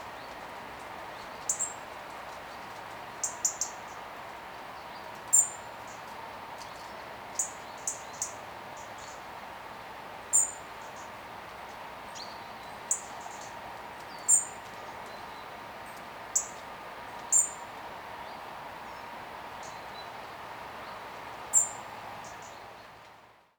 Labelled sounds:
European Robin (Erithacus rubecula)
- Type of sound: call